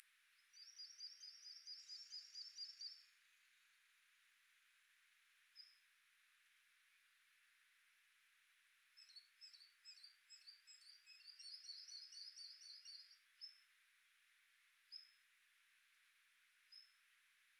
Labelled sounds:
Solitary Sandpiper (Tringa solitaria)
- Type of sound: call, song
- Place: Whitehorse, Yukon, Canada
- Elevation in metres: 900
- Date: 2021-05-20 06:45